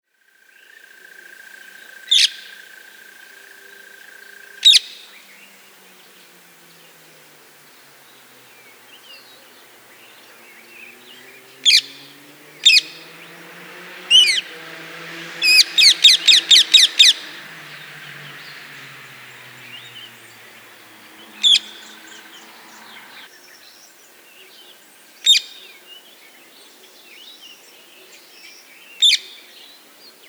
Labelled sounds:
Rose-ringed Parakeet (Psittacula krameri)
- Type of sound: call
- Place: Elardus Park, Pretoria, Gauteng, South Africa
- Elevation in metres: 1500
- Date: 2016-12-30 10:30
- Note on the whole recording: An alien species, currently increasing rapidly in number in Pretoria. Inevitably, a motorbike will come cruising past at the best part of the clip